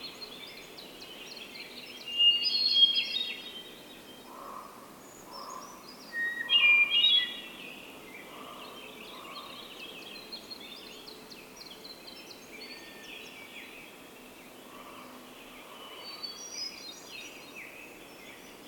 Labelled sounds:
Hermit Thrush (Catharus guttatus)